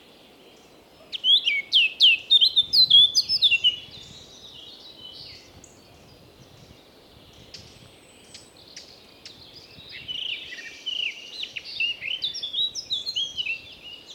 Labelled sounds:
Eurasian Blackcap (Sylvia atricapilla)
- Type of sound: call, song
- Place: Gmina Osieczna (near Osieczna), Leszno County, Greater Poland Voivodeship, Poland
- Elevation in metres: 70
- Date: 2022-04-16 07:00